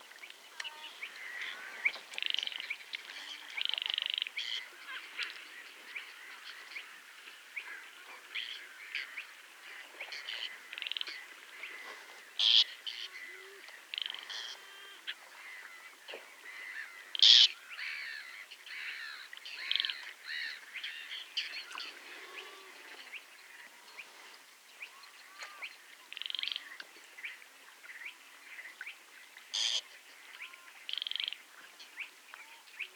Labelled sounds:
Spotted Crake (Porzana porzana)
- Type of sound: song